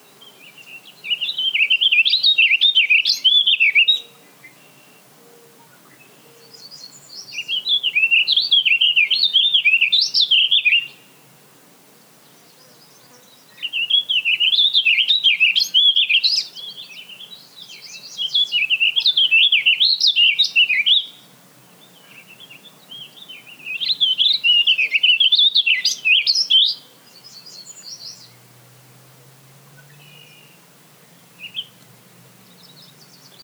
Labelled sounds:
Warbling Vireo (Vireo gilvus)
- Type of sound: song